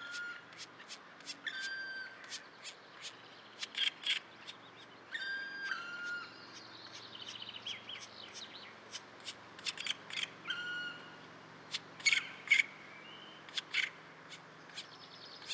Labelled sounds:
Black Woodpecker (Dryocopus martius)